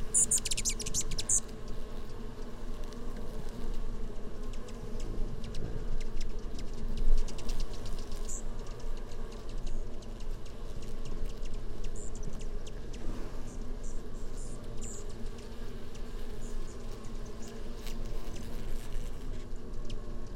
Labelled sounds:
Rufous Hummingbird (Selasphorus rufus)